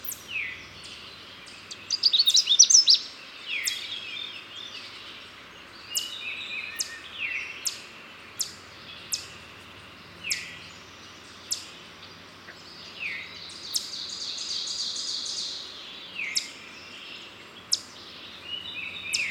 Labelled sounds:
Canada Warbler (Cardellina canadensis)
- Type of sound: song
- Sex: male
- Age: adult
- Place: Cow Path Lane, Hollis, Hillsborough County, New Hampshire, United States
- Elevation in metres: 90
- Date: 2021-05-23 06:30